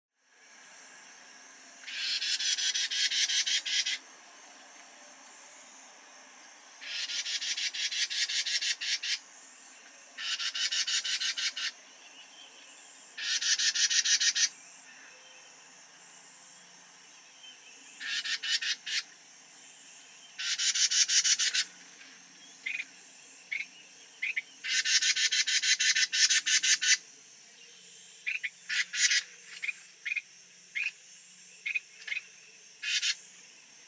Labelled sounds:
Carolina Wren (Thryothorus ludovicianus)
- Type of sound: call
- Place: Orlando Wetlands, Christmas, Orange County, Florida, United States
- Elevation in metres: 0
- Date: 2013-07-12 07:37